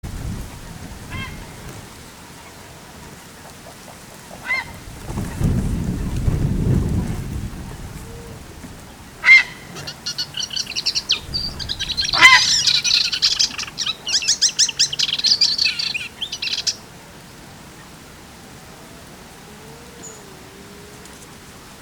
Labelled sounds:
Purple Heron (Ardea purpurea)
- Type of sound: flight call
- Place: Apanasenkovskiy rayon, Stavropolskiy kray, Russian Federation
- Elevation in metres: 10
- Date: 2017-04-13 04:00